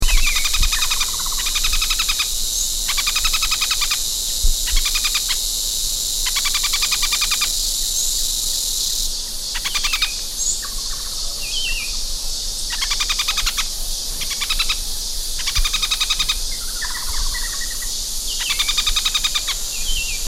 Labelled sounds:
Black-capped Antwren (Herpsilochmus atricapillus)
- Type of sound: call
- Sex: female, male
- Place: Estação de Pesquisa do Canguçu - Pium - Tocantins State, Brazil
- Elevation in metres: 180
- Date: 2009-11-06 11:00